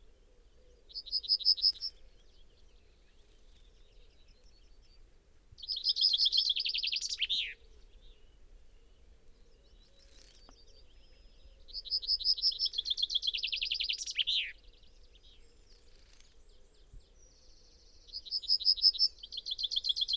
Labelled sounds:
Common Chaffinch (Fringilla coelebs)
- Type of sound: song